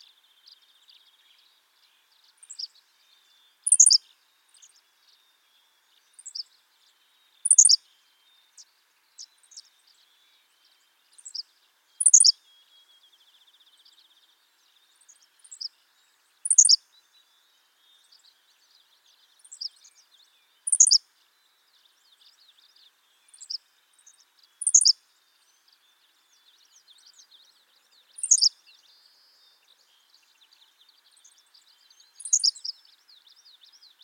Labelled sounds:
Henslow's Sparrow (Centronyx henslowii)
- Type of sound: song